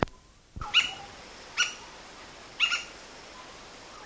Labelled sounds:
Red-collared Woodpecker (Picus rabieri)
- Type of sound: call
- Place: Ho Ke Go, Vietnam
- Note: Previously published on AVoCet as AV5446. Certainty: 100%. ID determined by: not specifically indicated; recordist normally sees birds recorded and indicates if any question. GPS: for Ke Go, Threatened Birds of Asia. Recorded June 14-19, 1994